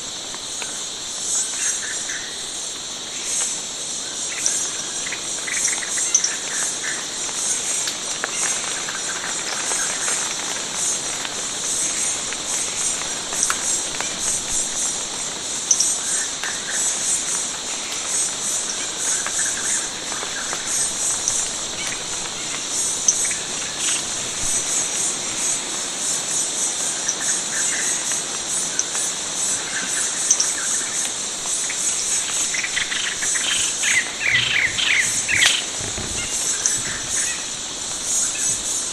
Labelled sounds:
Tanzanian Illadopsis (Illadopsis distans)